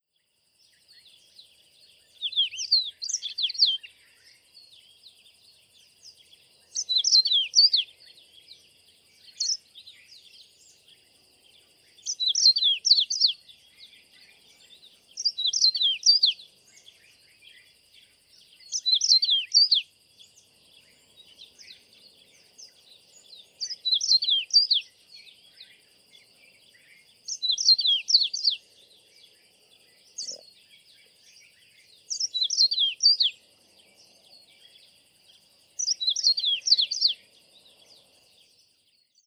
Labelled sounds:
Yellow-fronted Canary (Crithagra mozambica)
- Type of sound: song
- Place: Hlane Camp, Hlane National Park, Swaziland
- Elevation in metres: 280
- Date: 2017-03-13 05:37